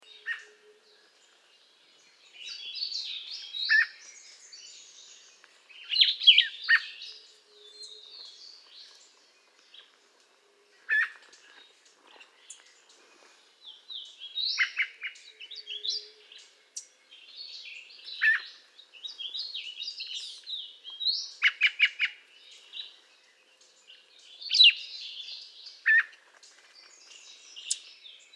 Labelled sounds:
White-throated Thrush (Turdus assimilis)
- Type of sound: call
- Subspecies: lygrus
- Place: Reserva Ecológica Sierra de San Juan--La Noria, Nayarit, Mexico
- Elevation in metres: 1400
- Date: 2019-04-24 06:56